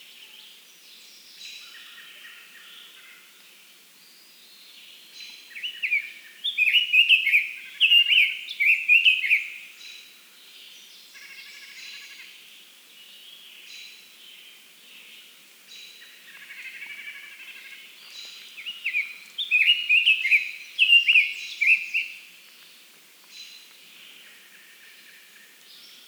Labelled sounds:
Summer Tanager (Piranga rubra)
- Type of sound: song